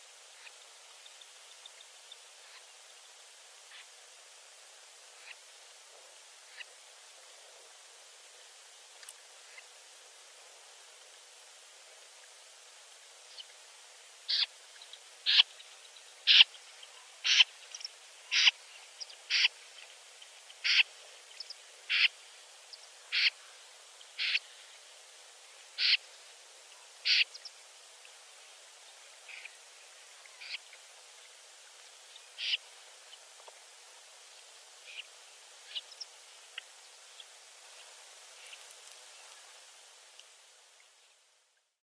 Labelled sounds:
Common Snipe (Gallinago gallinago)
- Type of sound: call